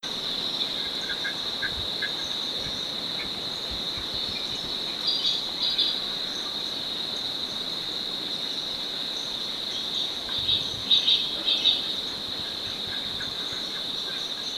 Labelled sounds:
Tanzanian Illadopsis (Illadopsis distans)
- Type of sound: call, song
- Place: Amani_East_Usambara_08_Tanzania, Tanzania
- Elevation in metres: 1013
- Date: 2022-05-18 08:58